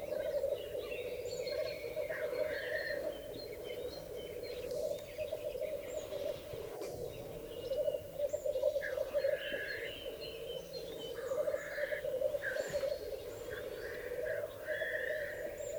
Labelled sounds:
Black Grouse (Lyrurus tetrix)
- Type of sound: lekking/play